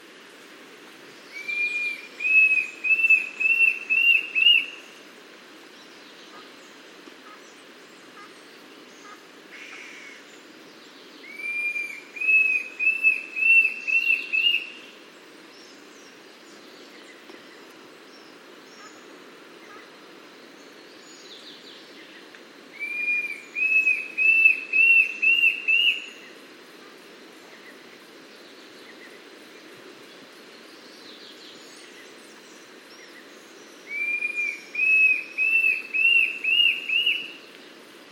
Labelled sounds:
Tufted Antshrike (Mackenziaena severa)
- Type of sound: song
- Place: Boa Nova wet forest, Bahia, Brazil
- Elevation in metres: 800
- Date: 2017-03-17 07:30